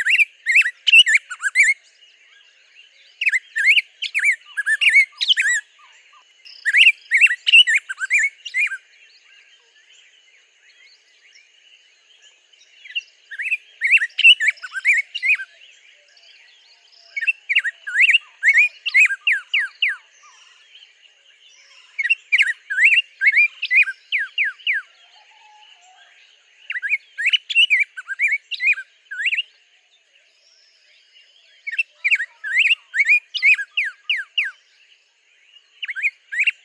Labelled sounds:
Yellow Grosbeak (Pheucticus chrysopeplus)
- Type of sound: song